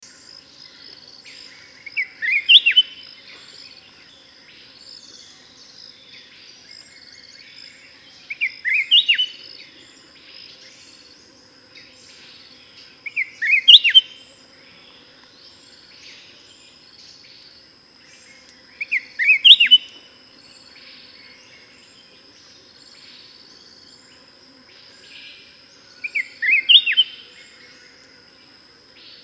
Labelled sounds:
Black-crested Bulbul (Rubigula flaviventris)
- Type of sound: song
- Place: Cat Tien National Park, Cochinchina, Vietnam
- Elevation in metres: 70
- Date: 2013-01-02 06:48